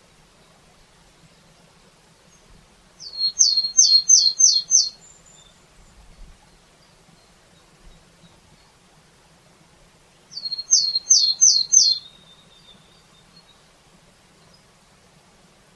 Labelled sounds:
Willow Tit (Poecile montanus)
- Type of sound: song